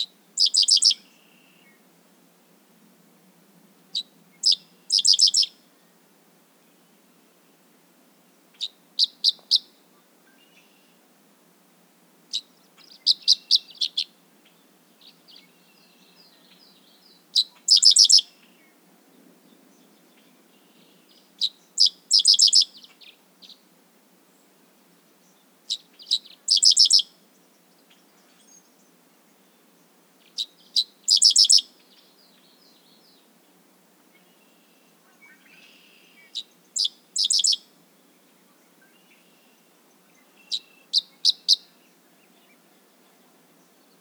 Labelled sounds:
Dickcissel (Spiza americana)
- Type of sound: song